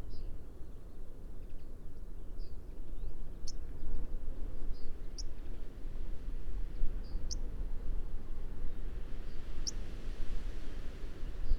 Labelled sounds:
Corn Bunting (Emberiza calandra)
- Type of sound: call